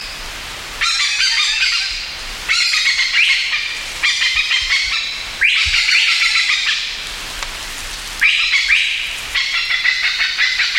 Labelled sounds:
Oriental Pied Hornbill (Anthracoceros albirostris)
- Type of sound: call
- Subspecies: convexus
- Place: Cijungkulon, Ujung Kulon, Pandeglang Regency, Banten, Indonesia
- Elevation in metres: 30
- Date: 1987-02-27 11:50